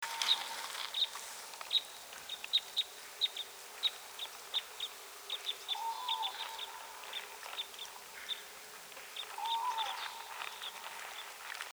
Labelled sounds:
Red Crossbill (Loxia curvirostra)
- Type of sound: call
- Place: Widzieńsko, Western Pomerania, Poland
- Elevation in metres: 20
- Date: 2018-03-06 12:00